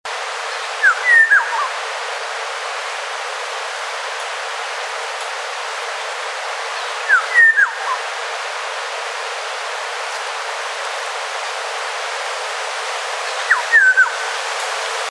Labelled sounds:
Maroon Oriole (Oriolus traillii)
- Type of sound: call
- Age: adult
- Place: Sa Mu Pass, Hướng Phùng, Hướng Hóa, Quảng Trị, Vietnam
- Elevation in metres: 1000
- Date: 2023-03-09 11:30